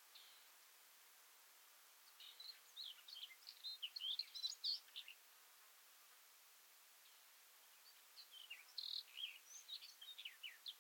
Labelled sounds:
Blue Rock Thrush (Monticola solitarius)
- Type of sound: song